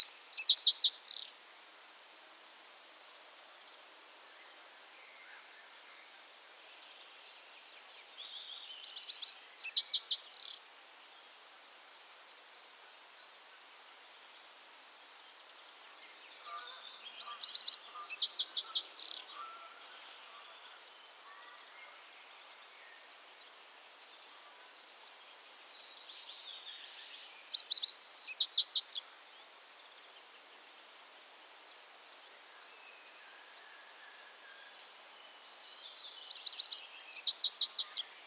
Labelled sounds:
Common Reed Bunting (Emberiza schoeniclus)
- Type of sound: song
- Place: Essen, Antwerpen, Vlaanderen, Belgium
- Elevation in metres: 20
- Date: 2019-04-13 00:00